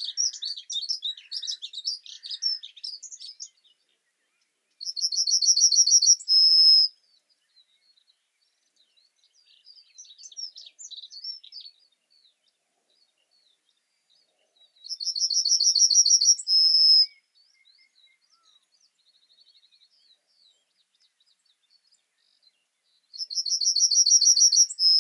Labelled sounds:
Yellowhammer (Emberiza citrinella)
- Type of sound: song